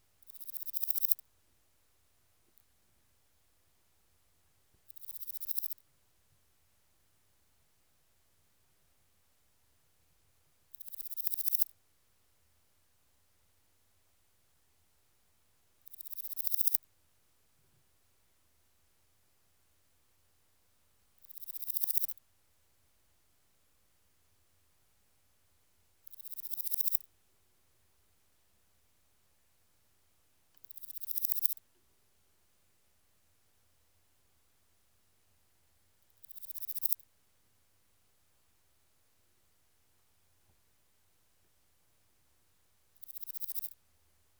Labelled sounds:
Chrysochraon dispar
- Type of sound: calling song
- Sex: male
- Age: adult
- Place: Eschede, Military grounds Rheinmetall, Germany
- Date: 1993-09-02
- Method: studio recording
- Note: 1m, roep, 25,7°C, setting:2,7